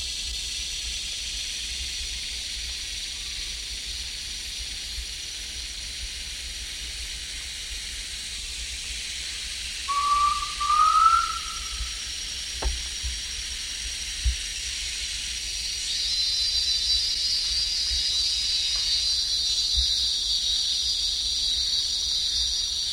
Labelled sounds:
Bornean Peacock-Pheasant (Polyplectron schleiermacheri)
- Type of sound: song